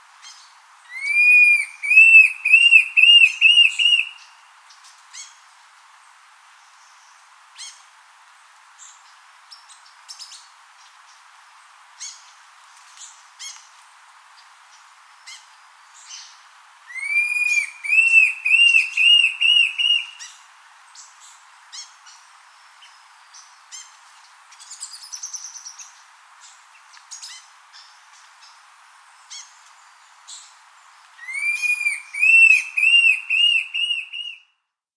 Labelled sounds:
Tufted Antshrike (Mackenziaena severa)
- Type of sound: song
- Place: Parque do Zizo, Sao Paulo State, Brazil
- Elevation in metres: 700
- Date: 2016-09-06 06:45